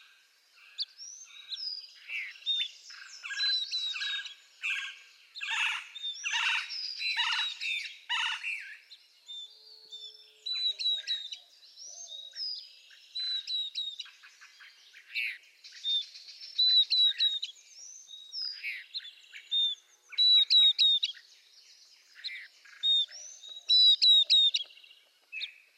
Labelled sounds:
Northern Beardless Tyrannulet (Camptostoma imberbe)
- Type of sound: dawn song